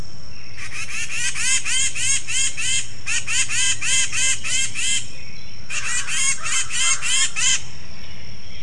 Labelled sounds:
Tufted Titmouse (Baeolophus bicolor)
- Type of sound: call
- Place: Hendrix Habitat - Fairview, Williamson County, Tennessee, United States
- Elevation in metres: 260
- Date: 2020-06-29 06:00